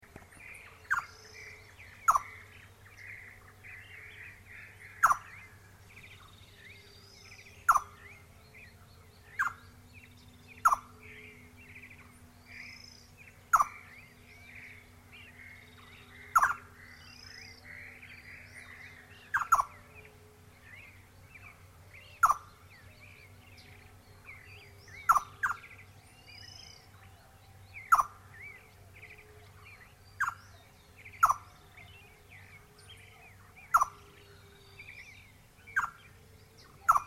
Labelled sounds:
Crested Gallito (Rhinocrypta lanceolata)
- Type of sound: song
- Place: KM17 track, Ruta 41, Joaquim V. Gonzalez, Salta, Argentina
- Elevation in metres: 356
- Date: 2011-10-22 7:34